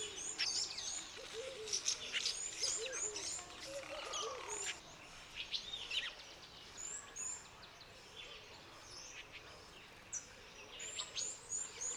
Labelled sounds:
Green-backed Eremomela (Eremomela canescens)